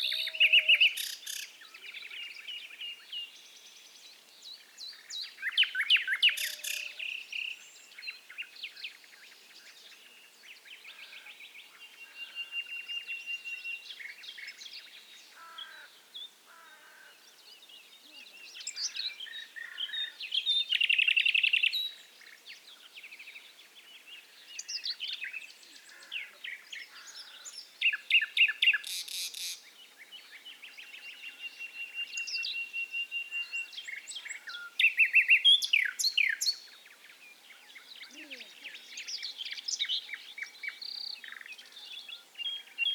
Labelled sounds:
Common Nightingale (Luscinia megarhynchos)
- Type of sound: song